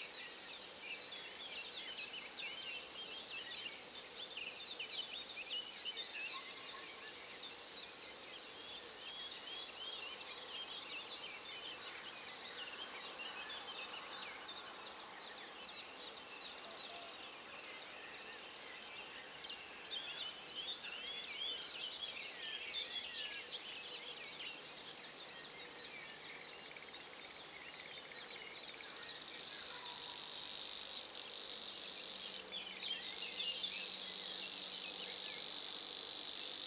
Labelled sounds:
Savi's Warbler (Locustella luscinioides)